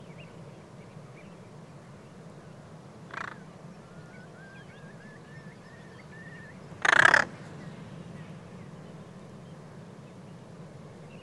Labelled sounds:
Hooded Crow (Corvus cornix)
- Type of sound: alarm call
- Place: Ballyvoge, Cork, County Cork, Ireland
- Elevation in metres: 50
- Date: 2022-01-29 08:00